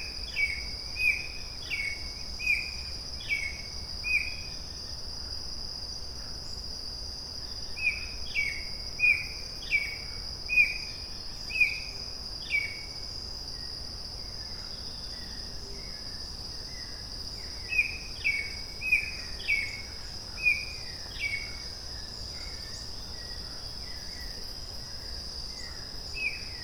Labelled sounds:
Red-crowned Ant Tanager (Habia rubica)
- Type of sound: song